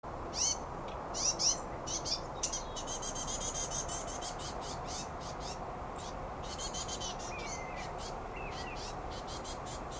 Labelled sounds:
Lesser Whitethroat (Curruca curruca)
- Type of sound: begging call
- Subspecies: curruca
- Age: juvenile
- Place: Viktoriya, gorod Cheboksary, Chuvashia, Russian Federation
- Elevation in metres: 120
- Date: 2019-06-27 07:00